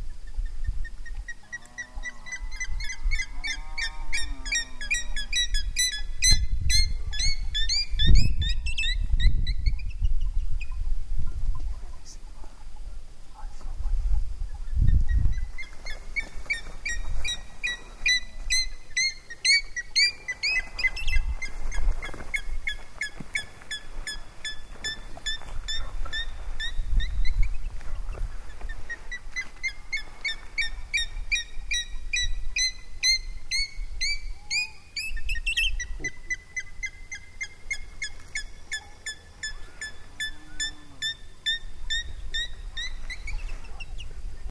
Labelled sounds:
Buff-crested Bustard (Lophotis gindiana)